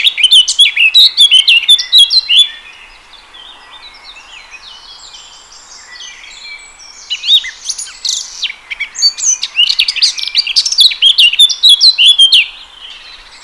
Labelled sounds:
Eurasian Blackcap (Sylvia atricapilla)
- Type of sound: song